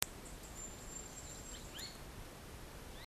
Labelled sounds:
Masked Flowerpiercer (Diglossa cyanea)
- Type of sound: song
- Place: La Lana, San Pedro de los Milagros, Antioquia, Colombia
- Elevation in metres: 2650